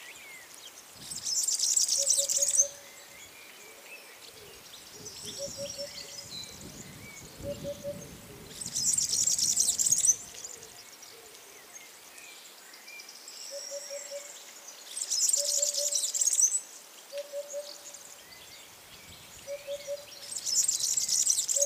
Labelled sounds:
European Serin (Serinus serinus)
- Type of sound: song
- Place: Tierra de Barros (near Hornachos), Badajoz, Extremadura, Spain
- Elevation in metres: 650
- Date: 2020-05-12 18:00